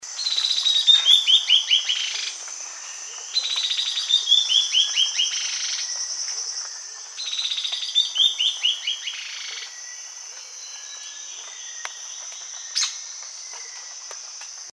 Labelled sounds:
Black-tailed Leaftosser (Sclerurus caudacutus)
- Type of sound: call, song
- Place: Sacha Lodge, Sucumbios, Ecuador
- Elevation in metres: 250
- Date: 2009-02-22 06:30
- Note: Response to playback from one of the two birds (from XC94833), unseen at time of recording, in understory of humid transitional forest